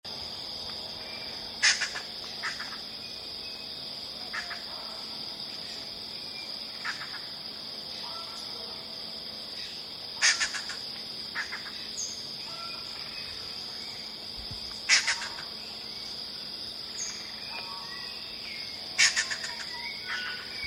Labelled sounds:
Band-backed Wren (Campylorhynchus zonatus)
- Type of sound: call
- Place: RNA Reinita Cielo Azul, San Vicente de Chucuri, Santander, Colombia
- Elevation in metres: 1250
- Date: 2007-05-02